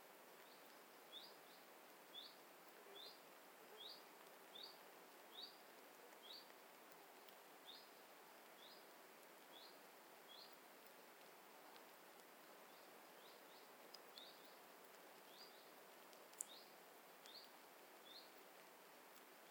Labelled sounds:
Common Chiffchaff (Phylloscopus collybita)
- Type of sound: call